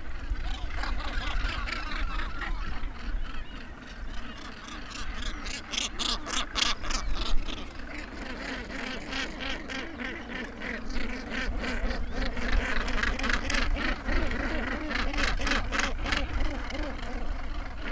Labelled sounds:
Northern Gannet (Morus bassanus)